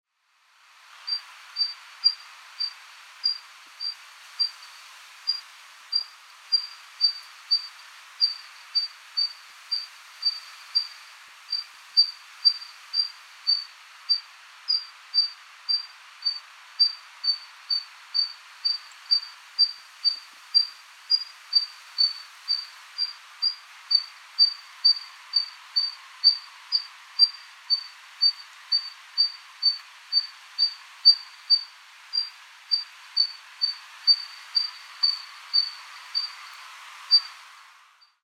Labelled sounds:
Sakhalin Leaf Warbler (Phylloscopus borealoides)
- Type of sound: call
- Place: Cape Nanhui, China
- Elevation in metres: 0
- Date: 2020-05-13 14:30